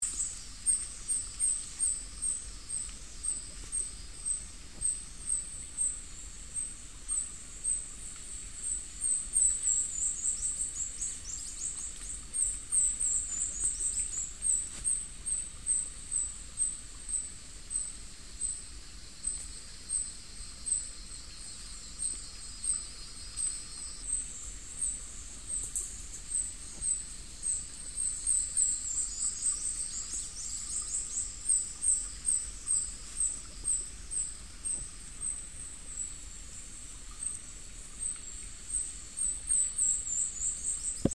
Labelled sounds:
Minute Hermit (Phaethornis idaliae)
- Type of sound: song
- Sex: male
- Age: adult
- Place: Casimiro de Abreu, State of Rio de Janeiro, Brazil
- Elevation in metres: 50
- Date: 2023-10-08 09:47